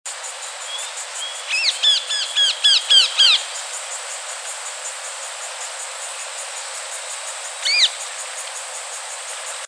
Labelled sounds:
Rose-ringed Parakeet (Psittacula krameri)
- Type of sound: call
- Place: Pakokku, Magway Region, Myanmar
- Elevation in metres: 440
- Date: 2018-04-01 09:00